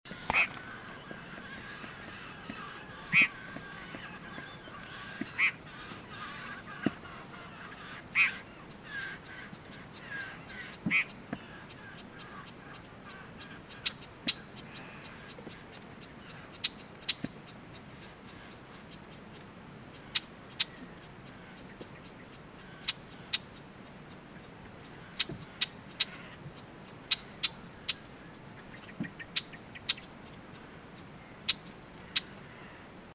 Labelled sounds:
Red-backed Shrike (Lanius collurio)
- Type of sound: call
- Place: Covelães, Montalegre, Vila Real, Portugal
- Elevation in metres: 1100
- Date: 2015-07-12 06:00